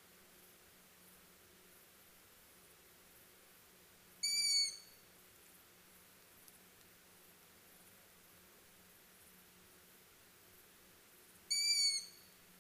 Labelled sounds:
Long-eared Owl (Asio otus)
- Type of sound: call of fledglings